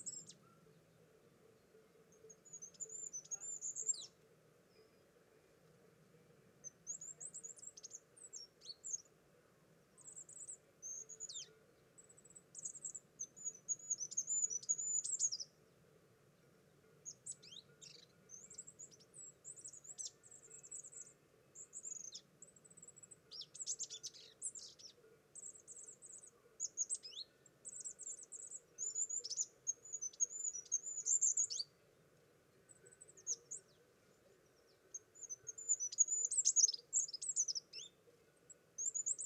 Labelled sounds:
Goldcrest (Regulus regulus)